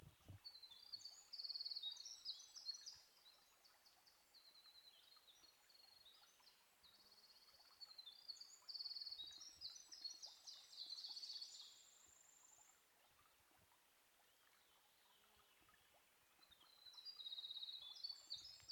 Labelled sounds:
Winter Wren (Troglodytes hiemalis)
- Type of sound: song
- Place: Unorganized South Nipissing District, Nipissing District, Ontario, Canada
- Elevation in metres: 440
- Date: 2019-07-01 06:00